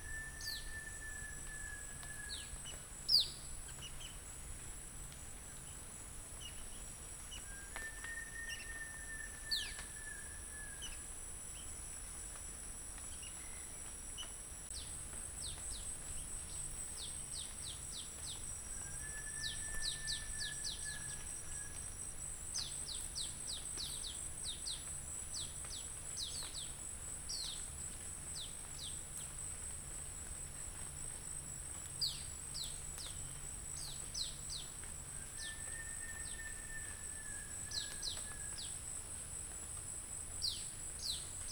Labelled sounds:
Dot-winged Antwren (Microrhopias quixensis)
- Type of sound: call